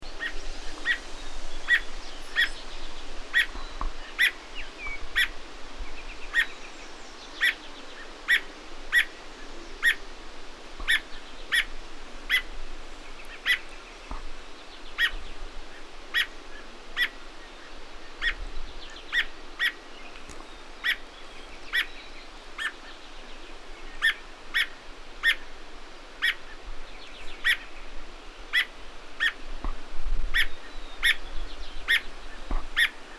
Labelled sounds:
American Robin (Turdus migratorius)
- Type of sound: km south of Fishing Lake, SK call
- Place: Canada
- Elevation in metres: 3
- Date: 2013-06-16 15:35